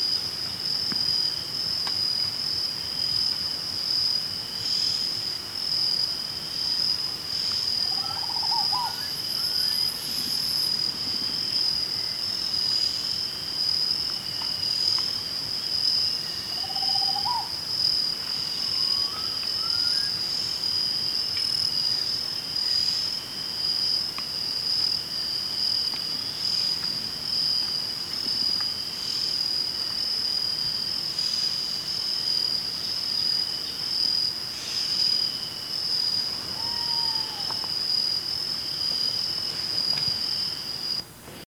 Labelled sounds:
Tropical Screech Owl (Megascops choliba)
- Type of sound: song